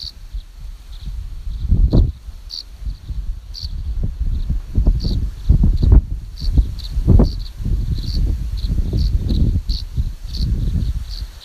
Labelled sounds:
Tree Swallow (Tachycineta bicolor)